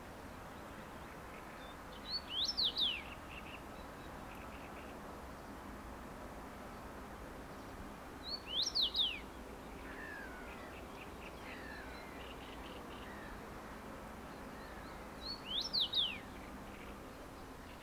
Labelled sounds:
Common Rosefinch (Carpodacus erythrinus)
- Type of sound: song
- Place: Rodzinny Ogród Działkowy "Dojlidy" (near Białystok), Białystok, Podlaskie Voivodeship, Poland
- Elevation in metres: 140
- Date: 2022-05-23 12:00